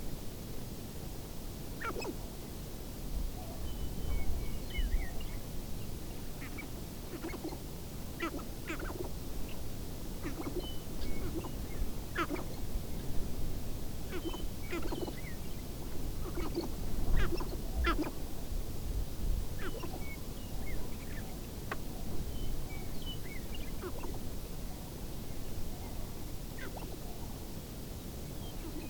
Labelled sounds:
Sharp-tailed Grouse (Tympanuchus phasianellus)